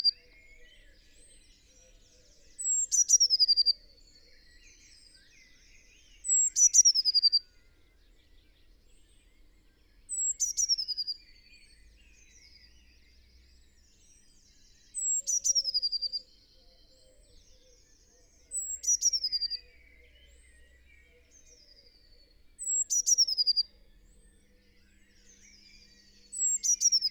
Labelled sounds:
Eurasian Blue Tit (Cyanistes caeruleus)
- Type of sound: song
- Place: Ryedale District (near Helperthorpe), North Yorkshire, England, United Kingdom
- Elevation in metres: 80
- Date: 2016-05-09 04:43
- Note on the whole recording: Blue tit song ... not filtered ... parabolic ... background noise